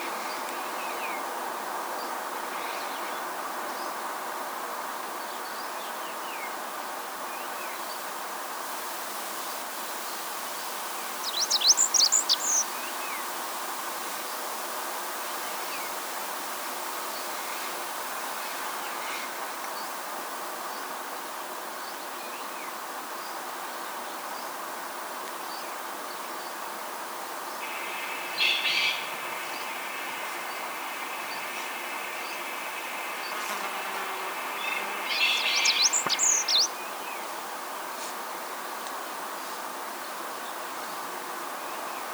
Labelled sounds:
Olive-backed Pipit (Anthus hodgsoni)